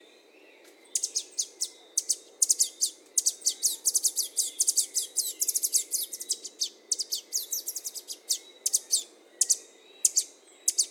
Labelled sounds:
St. Lucia Warbler (Setophaga delicata)
- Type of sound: begging call
- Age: juvenile
- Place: Balata, Gros Islet, St Lucia
- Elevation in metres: 40
- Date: 2005-07-16 06:30
- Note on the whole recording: fledged young begging and fed